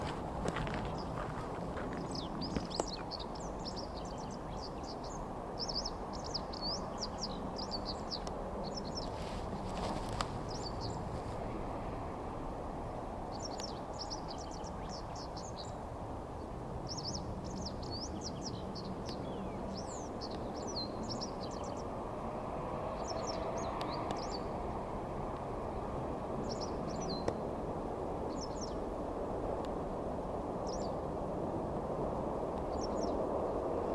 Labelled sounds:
Japanese Wagtail (Motacilla grandis)
- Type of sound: song
- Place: Narita-shi, Chiba-ken, Japan
- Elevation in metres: 30
- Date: 2019-01-26 08:00
- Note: Singing well from a rock in the creek